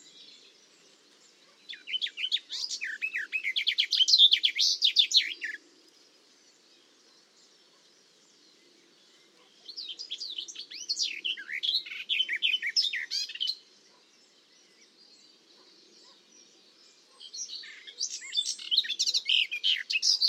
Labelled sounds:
Garden Warbler (Sylvia borin)
- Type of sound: song